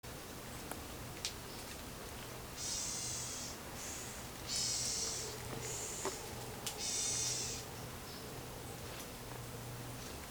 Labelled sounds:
White-lored Gnatcatcher (Polioptila albiloris)
- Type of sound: call
- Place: Provincia de Guanacaste, Costa Rica
- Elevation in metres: 400
- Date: 2017-01-16 11:30